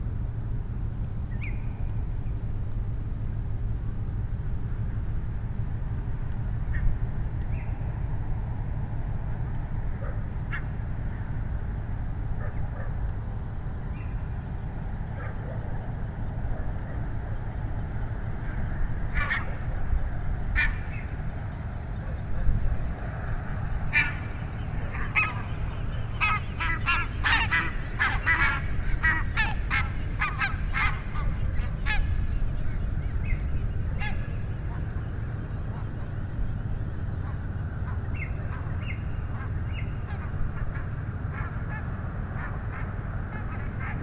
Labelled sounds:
Barnacle Goose (Branta leucopsis)
- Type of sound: nocturnal flight call
- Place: Nationalparkzentrum Wattenmeer (near Cuxhaven), Niedersachsen, Germany
- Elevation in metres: 10
- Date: 2023-10-19 02:00